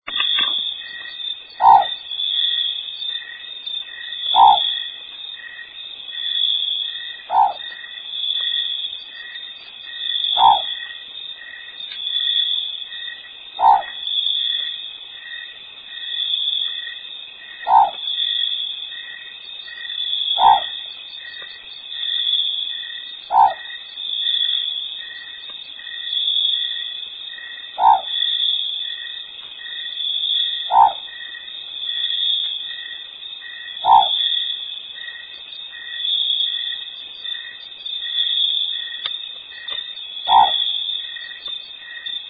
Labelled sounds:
Long-whiskered Owlet (Xenoglaux loweryi)
- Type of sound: song
- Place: Yellow-tailed Monkey Research Site - approximate location, Peru
- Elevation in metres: 2700
- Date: 2010-06-18 23:54
- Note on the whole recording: Remote location, responsive bird, within 3m for 40 min+